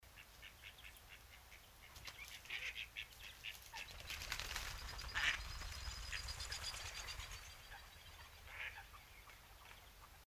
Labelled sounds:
Mallard (Anas platyrhynchos)
- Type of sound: flight call
- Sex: male
- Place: laguna del rincón, córdoba, andalucía, Spain
- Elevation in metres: 340
- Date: 2018-04-08